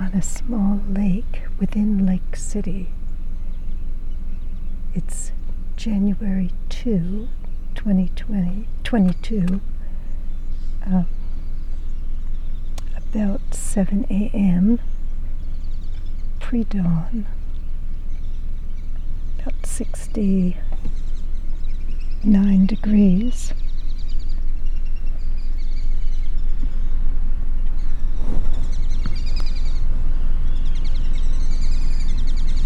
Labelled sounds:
Black-bellied Whistling Duck (Dendrocygna autumnalis)
- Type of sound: call